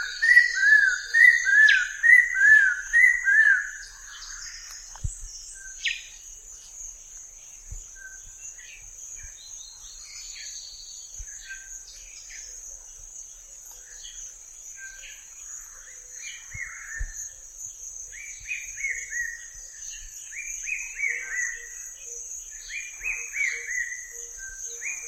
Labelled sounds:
Barred Long-tailed Cuckoo (Cercococcyx montanus)